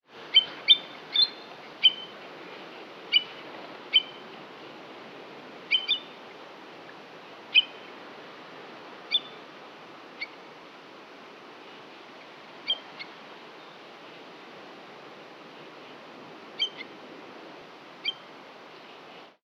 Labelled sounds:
Beach Stone-curlew (Esacus magnirostris)
- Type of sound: call
- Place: Bramston Beach, Cairns Regional, Queensland, Australia
- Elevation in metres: 0
- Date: 2020-01-21 16:30